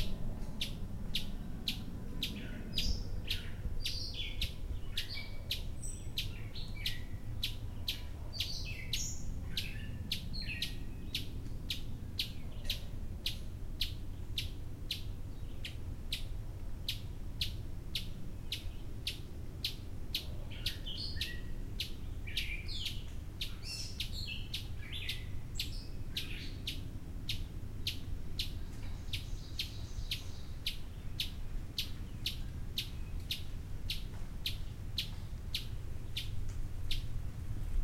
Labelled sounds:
Ovenbird (Seiurus aurocapilla)
- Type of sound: alarm call